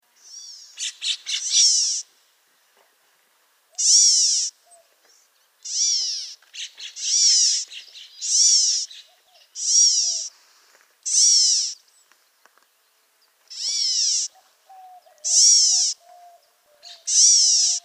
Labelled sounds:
California Gnatcatcher (Polioptila californica)
- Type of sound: call
- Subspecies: margaritae
- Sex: male
- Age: adult
- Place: San Zacarias, S of San Ignacio, Baja California Sur, Mexico
- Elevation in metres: 100
- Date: 2021-04-24 10:34
- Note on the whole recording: interval altered at 1:07, 2:01; when seen, a male 2 m up in arroyo vegetation